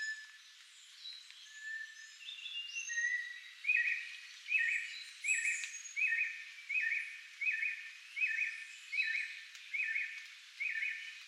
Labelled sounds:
Singing Quail (Dactylortyx thoracicus)
- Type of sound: song